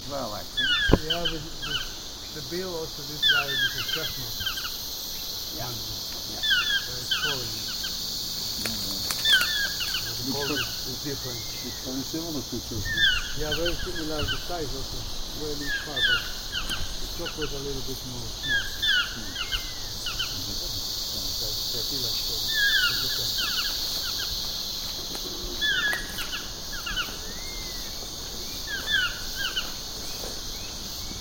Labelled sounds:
Yellow-throated Toucan (Ramphastos ambiguus)
- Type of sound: call
- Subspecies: swainsonii
- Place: Reserva Buenaventura (western access track), Piñas, El Oro, Ecuador
- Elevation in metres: 420
- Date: 2020-02-10 17:08